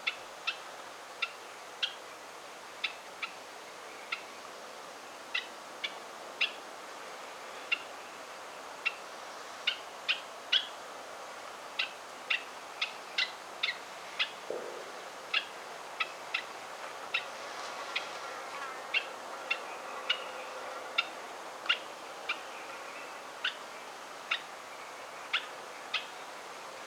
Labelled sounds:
Radde's Warbler (Phylloscopus schwarzi)
- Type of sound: call